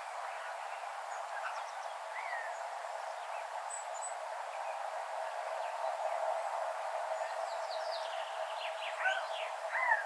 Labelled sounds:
Eurasian Jay (Garrulus glandarius)
- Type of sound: call